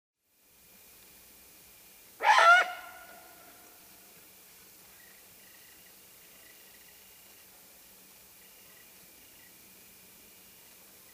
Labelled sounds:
Great Horned Owl (Bubo virginianus)
- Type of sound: call, song
- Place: Mount Laguna, Agua Dulce Creek, San Diego County, California, United States
- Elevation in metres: 1700
- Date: 2022-08-30 05:37